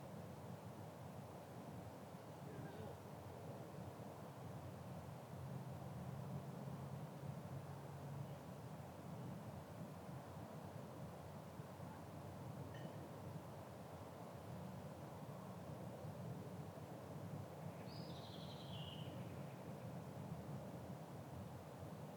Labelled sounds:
Common Blackbird (Turdus merula)
- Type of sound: call
- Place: Bobingen / Schwettinger -in Bayern, Germany
- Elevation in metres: 516
- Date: 2022-03-13 19:00